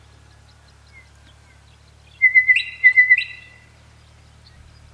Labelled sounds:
Bokmakierie (Telophorus zeylonus)
- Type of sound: song
- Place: Rietvlei nr 2, Montagu, Western Cape, South Africa
- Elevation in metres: 440
- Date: 2017-09-14 12:41
- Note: piravit-piravit song phrase There is in fact a fourth note, so I suppose it should be piriravit-piriravit